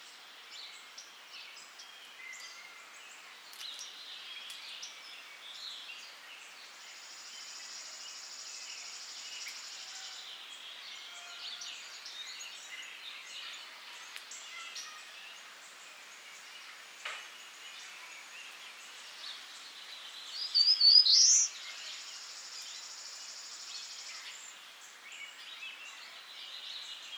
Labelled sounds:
Black-throated Blue Warbler (Setophaga caerulescens)